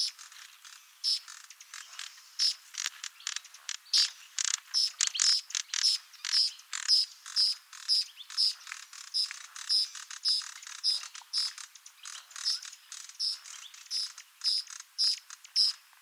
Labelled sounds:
Tumbes Hummingbird (Thaumasius baeri)
- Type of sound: call